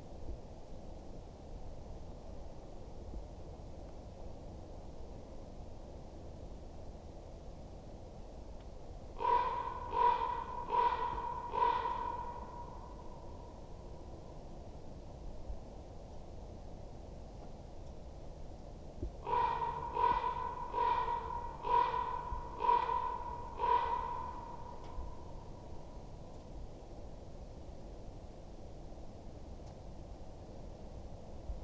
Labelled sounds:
Northern Raven (Corvus corax)
- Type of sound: call